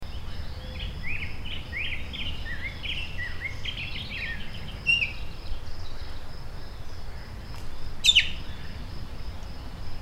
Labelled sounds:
Baltimore Oriole (Icterus galbula)
- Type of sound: call
- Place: Tamarack Ranch SWA, E Sector, Logan County, Colorado, United States
- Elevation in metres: 1100
- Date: 2016-06-01 08:25
- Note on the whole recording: Extended cut of whistling call notes from bird along E sector road near gallery forest